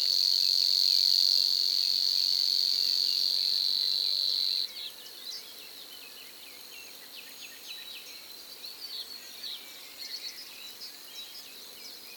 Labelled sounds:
Savi's Warbler (Locustella luscinioides)